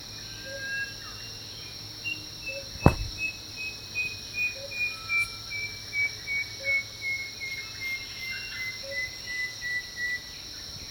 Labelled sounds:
Yellow Longbill (Macrosphenus flavicans)
- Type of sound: song
- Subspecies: hypochondriacus
- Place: Semuliki Forest NP, Uganda
- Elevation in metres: 700
- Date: 2023-07-07 07:30